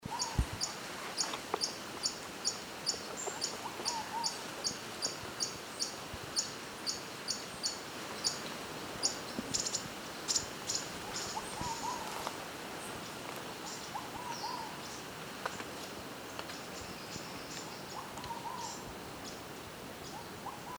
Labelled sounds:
White-vented Plumeleteer (Chalybura buffonii)
- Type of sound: call
- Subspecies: intermedia
- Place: Campo Verde, Tumbes, Peru
- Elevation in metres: 800
- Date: 2009-06-14 15:05
- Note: Natural vocalizations from a bird seen poorly, first perched, then flew with more rapid chatter call